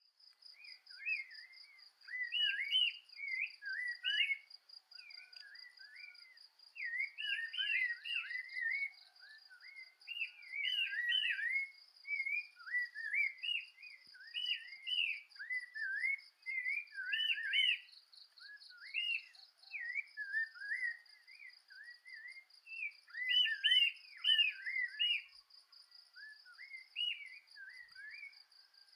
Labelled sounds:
Abbott's Babbler (Malacocincla abbotti)
- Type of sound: duet, song
- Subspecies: altera
- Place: Houay Nhang, Dongmakkhai, Vientiane Prefecture, Laos
- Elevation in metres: 190
- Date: 2021-04-18 06:30
- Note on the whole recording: Same small group as XC640065